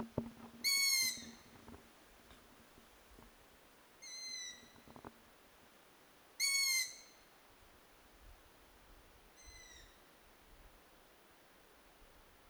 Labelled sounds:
Long-eared Owl (Asio otus)
- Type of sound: begging call
- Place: Ronneby Municipality, Blekinge län, Sweden
- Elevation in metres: 0
- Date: 2018-06-24 01:05